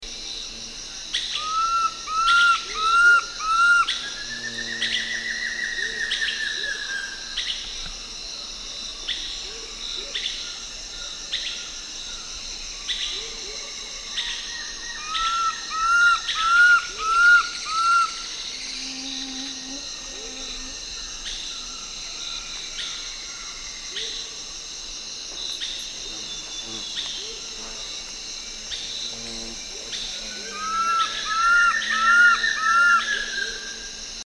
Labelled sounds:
Fasciated Antshrike (Cymbilaimus lineatus)
- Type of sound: call, song
- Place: Bella Flor, Nicolas Suarez, Pando Department, Bolivia
- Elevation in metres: 220
- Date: 2019-09-01 07:41